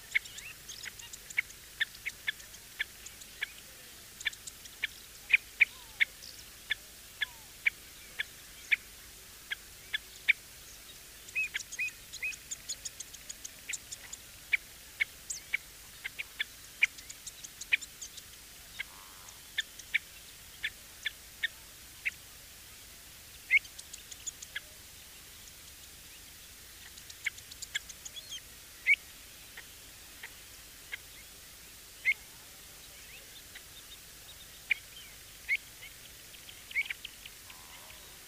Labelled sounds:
Pied Avocet (Recurvirostra avosetta)
- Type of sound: call